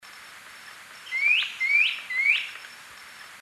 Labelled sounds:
Cinereous Antshrike (Thamnomanes caesius)
- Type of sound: call
- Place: Estação Ecológica de Murici, Murici, Alagoas, Brazil
- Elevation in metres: 580
- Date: 2002-10-12 10:51
- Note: DCB 431-7a